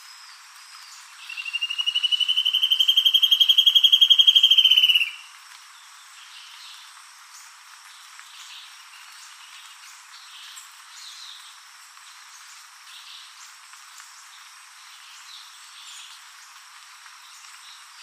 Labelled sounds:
Spot-backed Antshrike (Hypoedaleus guttatus)
- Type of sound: song
- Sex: male
- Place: Fazenda Angelim, Ubatuba SP, Brazil
- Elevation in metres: 60
- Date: 2015-12-08 08:20